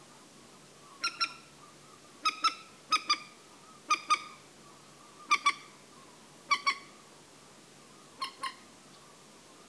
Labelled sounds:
Common Moorhen (Gallinula chloropus)
- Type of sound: call, flight call, nocturnal flight call
- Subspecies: chloropus
- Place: Knott End-on-Sea, Fylde, Lancashire, England, United Kingdom
- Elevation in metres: 0
- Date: 2018-04-11 00:48